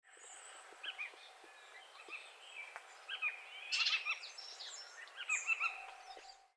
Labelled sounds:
Eurasian Golden Oriole (Oriolus oriolus)
- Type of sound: flight call
- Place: Działdowo, działdowski, warmińsko-mazurskie, Poland
- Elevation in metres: 150
- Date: 2016-07-30 18:00